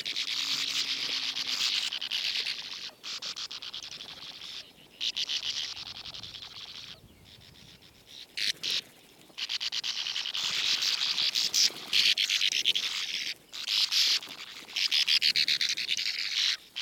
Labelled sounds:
Sand Martin (Riparia riparia)